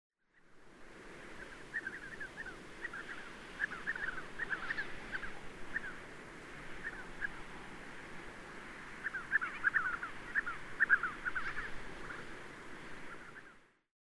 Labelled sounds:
Spotted Sandgrouse (Pterocles senegallus)
- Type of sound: flight call
- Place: Muntasar Oasis, Dhofar Governorate, Oman
- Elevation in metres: 130
- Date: 2023-01-23 10:00